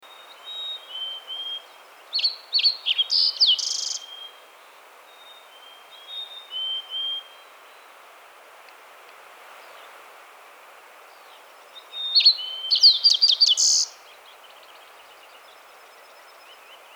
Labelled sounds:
Green-tailed Towhee (Pipilo chlorurus)
- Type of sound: song
- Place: Mt Pinos, Ventura County, California, United States
- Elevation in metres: 2700
- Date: 2015-05-06 06:42